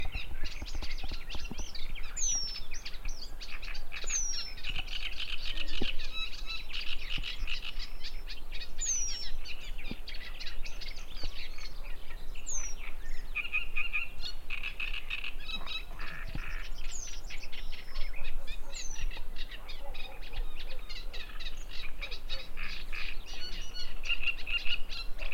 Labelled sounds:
Great Reed Warbler (Acrocephalus arundinaceus)
- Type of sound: song
- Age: adult
- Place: Malaryta, Malarycki rajon, Brest Region, Belarus
- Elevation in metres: 150
- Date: 2021-05-27 07:05